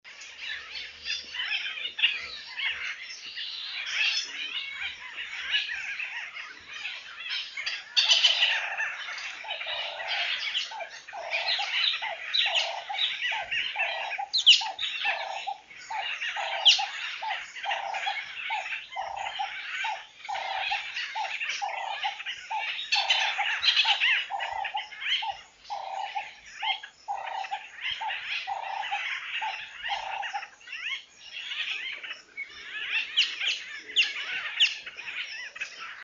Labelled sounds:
White-fronted Bee-eater (Merops bullockoides)
- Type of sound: call
- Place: South Luangwa National Park Wamilombe, Zambia
- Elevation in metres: 510
- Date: 2006-02-01 17:30
- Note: Pre-roost calling by small flock roosting in holes in riverbank. Cape Turtle Dove competes with Bee-eaters